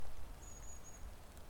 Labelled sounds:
Long-tailed Tit (Aegithalos caudatus)
- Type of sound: call
- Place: Alt Camp (near El Pla de Santa Maria), Tarragona, Catalunya, Spain
- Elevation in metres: 320
- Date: 2020-09-09 11:00